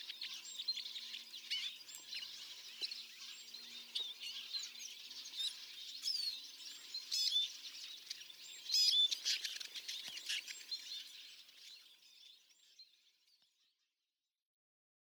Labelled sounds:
Eurasian Siskin (Spinus spinus)
- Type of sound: song